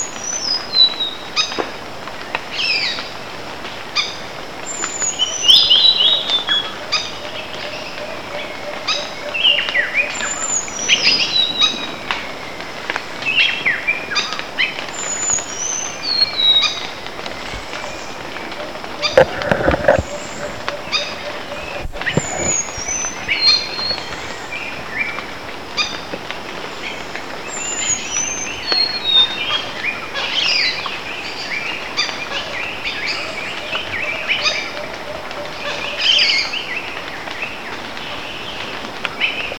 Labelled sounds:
White-throated Jungle Flycatcher (Vauriella albigularis)
- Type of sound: call